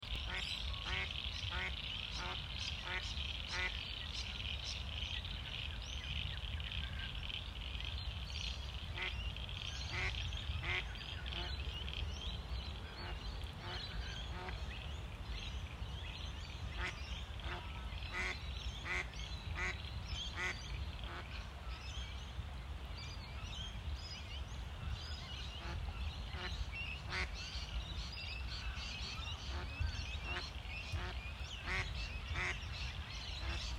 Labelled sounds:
Pacific Black Duck (Anas superciliosa)
- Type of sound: Frogs calling
- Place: Coburg North, Victoria, Australia
- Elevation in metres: 50
- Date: 2022-08-01 07:45